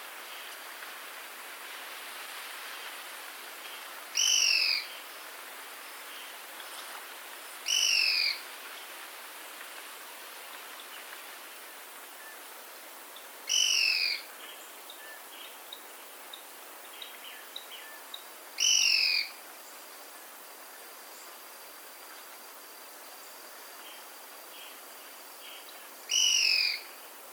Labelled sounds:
Yungas Tody-Tyrant (Hemitriccus spodiops)
- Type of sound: song